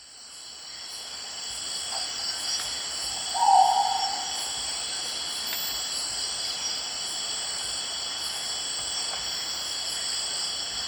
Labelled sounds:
Collared Scops Owl (Otus lettia)
- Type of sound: call
- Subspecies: lettia
- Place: Huai Kha Khaeng Wildlife Sanctuary, Amphoe Mae Poen, Chang Wat Nakhon Sawan, Thailand
- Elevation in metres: 220
- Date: 2014-12-07 21:00